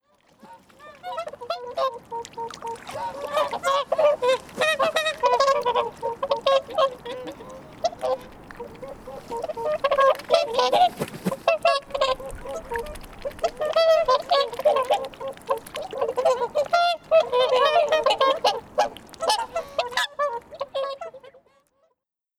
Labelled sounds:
Whooper Swan (Cygnus cygnus)
- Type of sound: call
- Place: Reykjavík, Capital Region, Iceland
- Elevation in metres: 0
- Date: 2019-03-27 20:30
- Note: Calls from Whooper Swans, recorded at night on Tjornin Lake in Reykjavik